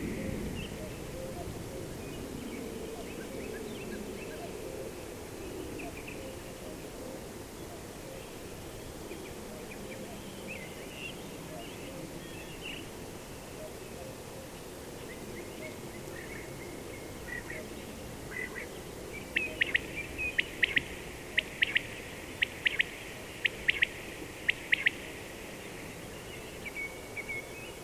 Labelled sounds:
Common Quail (Coturnix coturnix)
- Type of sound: song